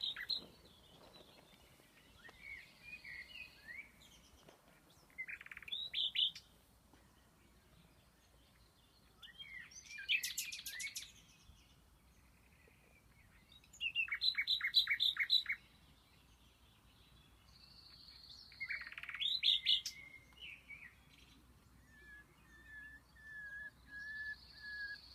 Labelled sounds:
Common Nightingale (Luscinia megarhynchos)
- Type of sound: song